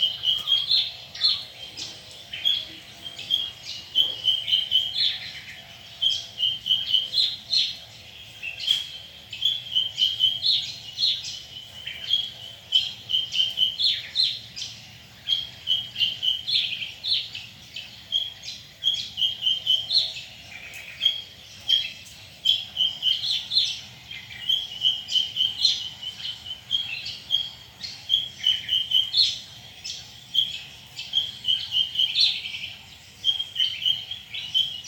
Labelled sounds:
White-throated Honeyeater (Melithreptus albogularis)
- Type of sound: dawn song